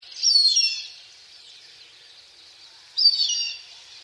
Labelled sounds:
Indian Grey Hornbill (Ocyceros birostris)
- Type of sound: call, song
- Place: Vijayapura, Bijapur, Karnataka, India
- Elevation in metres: 600
- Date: 2015-01-13 08:00